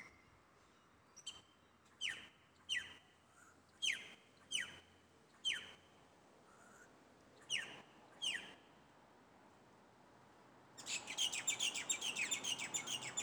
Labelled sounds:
Australasian Figbird (Sphecotheres vieilloti)
- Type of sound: song
- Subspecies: vieilloti
- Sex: male
- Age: adult
- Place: Collins St at Botany Rd (near Beaconsfield), Council of the City of Sydney, New South Wales, Australia
- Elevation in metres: 10
- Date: 2020-01-09 12:30
- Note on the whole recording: Perched high in a street tree, and often does so